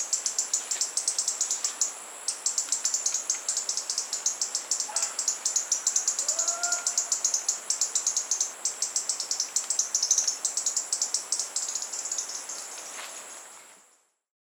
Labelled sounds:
Midget Flowerpecker (Dicaeum aeneum)
- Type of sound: call